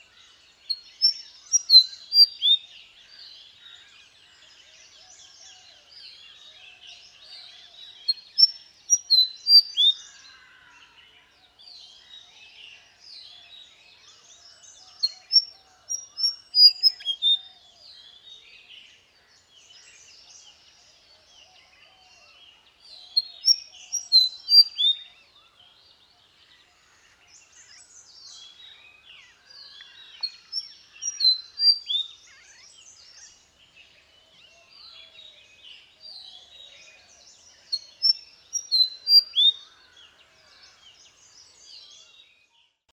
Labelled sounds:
White-throated Fantail (Rhipidura albicollis)
- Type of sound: song